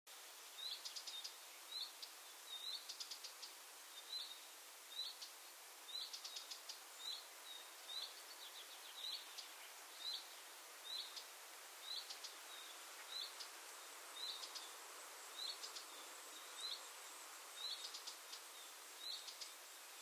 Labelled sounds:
Common Redstart (Phoenicurus phoenicurus)
- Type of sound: call
- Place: dehesa san francisco, santa olalla del cala, huelva, andalucía, Spain
- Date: 2016-05-21